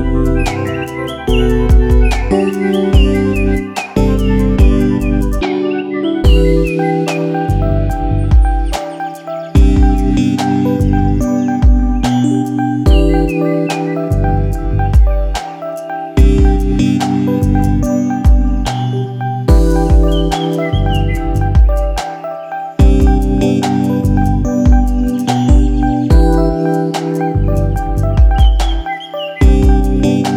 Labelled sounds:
Baltimore Oriole (Icterus galbula)
- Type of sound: song